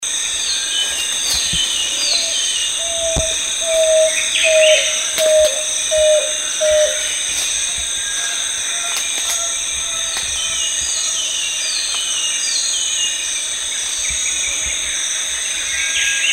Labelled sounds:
Bare-cheeked Trogon (Apaloderma aequatoriale)
- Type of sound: song
- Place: Korup National Park, Cameroon
- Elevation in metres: 100
- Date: 2012-03-30
- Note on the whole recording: Long series of a bird just off the trail singing in the mid canopy, Lyre-tailed Honeyguide in background performing song flight after the first Trogon song. We had great looks at the Trogon. Prince kindly held the mic and pointed it in the right direction while I went to get my tripod, he also pointed out that he got the Lyre-tailed Honeyguide doing a song flght